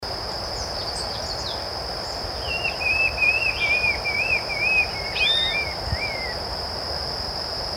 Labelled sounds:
Rufous-browed Peppershrike (Cyclarhis gujanensis)
- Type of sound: call
- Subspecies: tarijae
- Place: Salta: Vaqueros, 12 km N Salta, Argentina
- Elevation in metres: 1260
- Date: 2009-03-24
- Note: Not seen. Tape ref. A 232